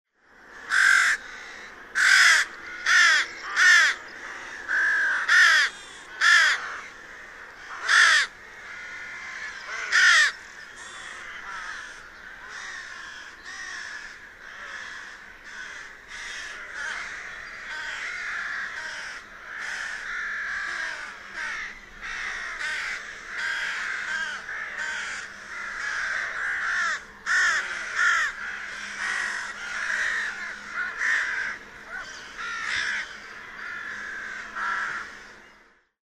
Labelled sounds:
Rook (Corvus frugilegus)
- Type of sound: call
- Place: Issyk Kul, Kyrgyzstan
- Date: 2023-05-23 07:15